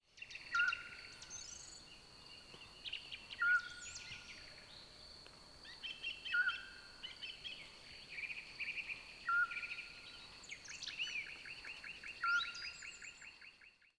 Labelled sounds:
Eurasian Scops Owl (Otus scops)
- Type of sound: song
- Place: Lisle-sur-Tarn, Tarn, Occitanie, France
- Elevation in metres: 260
- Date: 2017-05-03 21:25